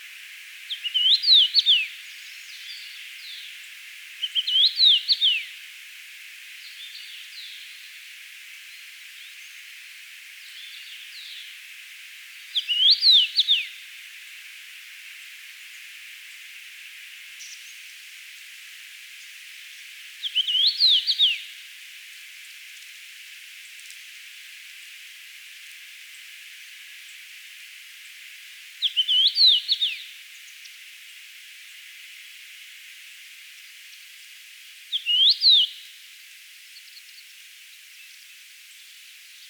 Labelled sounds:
Common Rosefinch (Carpodacus erythrinus)
- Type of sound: song